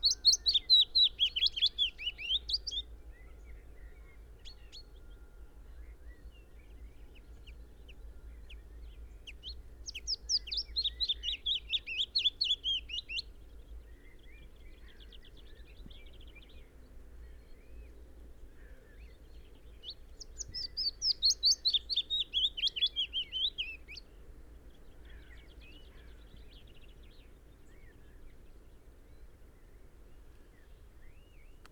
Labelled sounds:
Willow Warbler (Phylloscopus trochilus)
- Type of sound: song